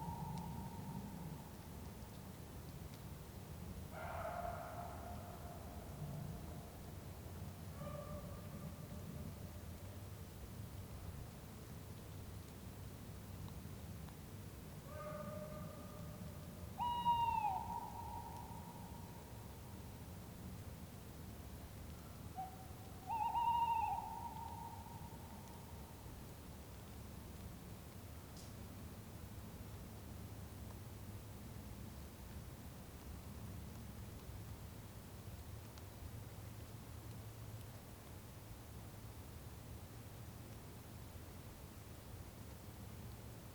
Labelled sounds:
Tawny Owl (Strix aluco)